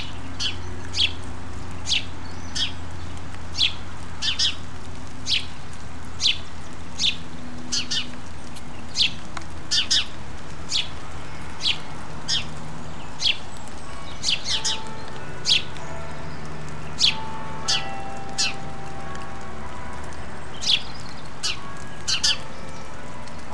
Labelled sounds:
House Sparrow (Passer domesticus)
- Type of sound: call